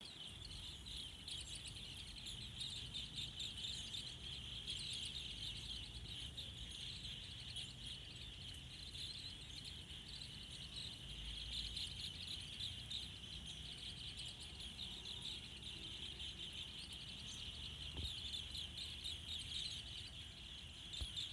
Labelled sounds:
Asian Green Bee-eater (Merops orientalis)
- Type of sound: call, song
- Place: Yeddumailaram, Medak, Telangana, India
- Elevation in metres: 600
- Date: 2018-01-13 18:00